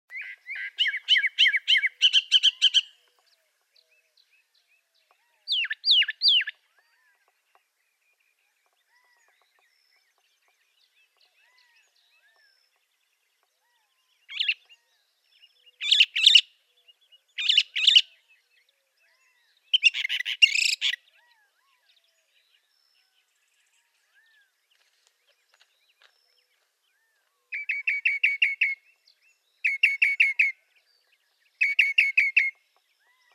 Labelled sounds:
Northern Mockingbird (Mimus polyglottos)
- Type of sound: song
- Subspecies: polyglottos
- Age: adult
- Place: Whitewater Draw WA, near McNeal, Cochise Co, Arizona, United States
- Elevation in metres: 1200
- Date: 2020-05-10 05:25
- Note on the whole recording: same individual as recorded the evening before (XC608489); intermittent song from exposed perches on top of mesquites, imitations including Crissal Thrasher, Ash-throated Flycatcher, Cassin's Kingbird, and Bullock's Oriole (e.g. after 1:50); ? bleating of Lesser Nighthawk after 2:25; interval altered at 2:37 and 3:06; and at 4:08 to add to mp3 an excerpt from a Lesser Nighthawk recording more from this Mockingbird that sounds like a Great-tailed Grackle imitation